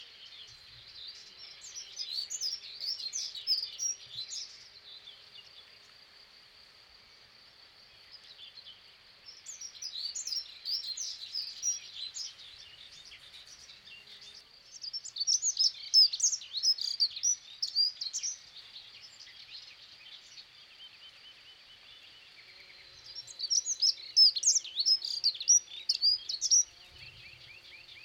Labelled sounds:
Dunnock (Prunella modularis)
- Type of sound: song
- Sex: male
- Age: adult
- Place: Pouillenay, Côte-d'Or, Bourgogne-Franche-Comté, France
- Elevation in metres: 260
- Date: 2023-06-05 08:30
- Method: in the hand